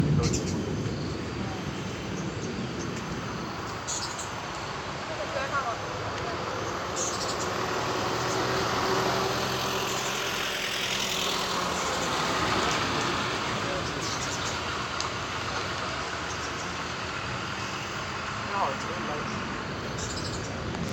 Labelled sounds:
Brown-streaked Flycatcher (Muscicapa williamsoni)
- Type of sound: call
- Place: Pulau Ubin, Singapore
- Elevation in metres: 0
- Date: 2018-02-04 11:08
- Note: Reupload of XC401832. Unfortunately a truck passes by halfway through the recording and there are people talking in the background